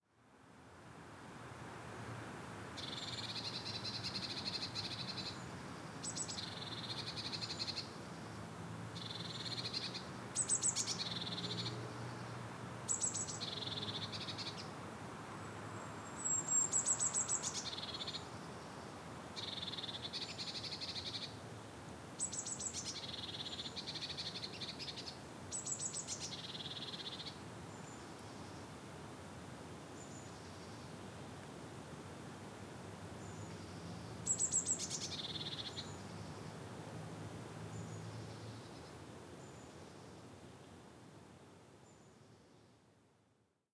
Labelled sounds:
Eurasian Blue Tit (Cyanistes caeruleus)
- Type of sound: alarm call, call
- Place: Naturpark Stromberg-Heuchelberg, Baden-Württemberg, Germany
- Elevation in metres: 400
- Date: 2020-03-22 14:14
- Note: Very windy. Unattended recording from frequently used forest track in mixed forest. High-pass filter 75 Hz 48 dB, 400 Hz 6 dB. Equipment: Olympus LS11. Not exact location due to conservation. Under the wings of Northern Goshawk - Soundscapes